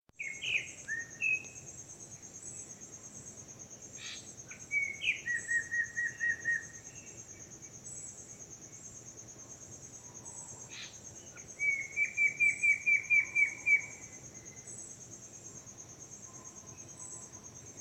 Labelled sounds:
White-bellied Drongo (Dicrurus caerulescens)
- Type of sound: call, song
- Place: Bardez (near Penha de França), North Goa, Goa, India
- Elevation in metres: 40
- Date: 2018-04-10 05:28
- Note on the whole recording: Bird not seen at the time of recording but heard with the same call later